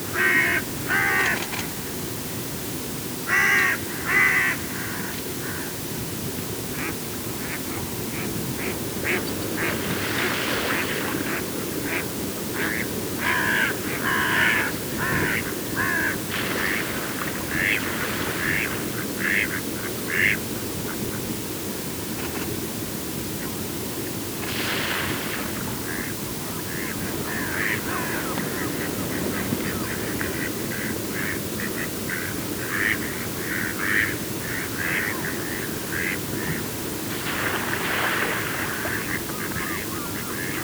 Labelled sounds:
Mallard (Anas platyrhynchos)